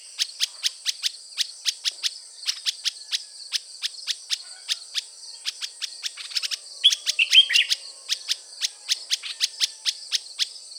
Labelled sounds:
Common Bulbul (Pycnonotus barbatus)
- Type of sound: alarm call
- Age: adult
- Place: Varela, São Domingos, Cacheu, Guinea-Bissau
- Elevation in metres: 20
- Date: 2023-06-19 06:30